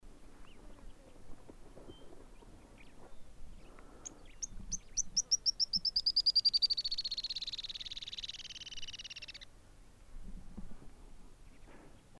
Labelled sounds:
Rusty-vented Canastero (Asthenes dorbignyi)
- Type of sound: song
- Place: Rio Seco, Yavi, Jujuy, Argentina
- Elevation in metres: 3500
- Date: 2012-02-14 12:00